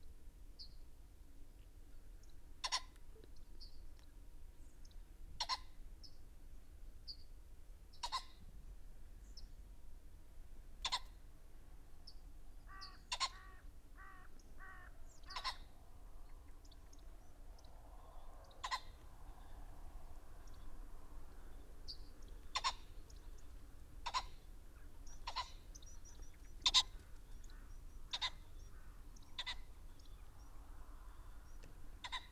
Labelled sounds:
Common Pheasant (Phasianus colchicus)
- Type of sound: call
- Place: Ryedale District, (near West Lutton)North Yorkshire, England, United Kingdom
- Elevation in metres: 100
- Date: 2019-12-01 07:46